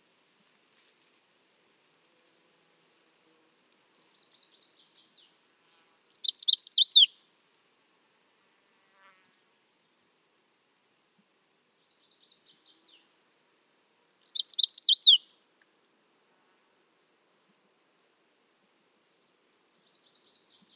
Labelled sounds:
Magnolia Warbler (Setophaga magnolia)
- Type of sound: song